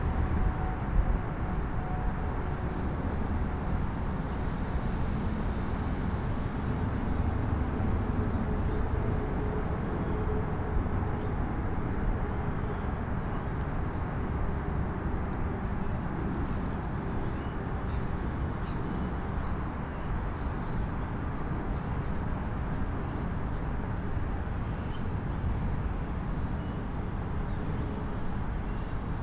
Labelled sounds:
Anaxipha exigua
- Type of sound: calling song